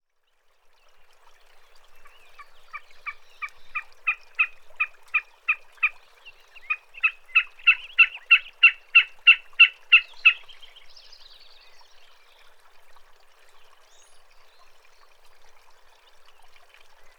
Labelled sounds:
Wilson's Snipe (Gallinago delicata)
- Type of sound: display songs
- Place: Pacific Creek, Grand Teton NP, Wyoming, United States
- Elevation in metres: 2077
- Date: 2008-06-08 09:03